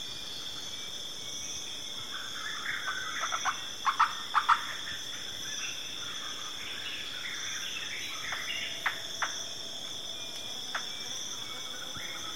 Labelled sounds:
Western Nicator (Nicator chloris)
- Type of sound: song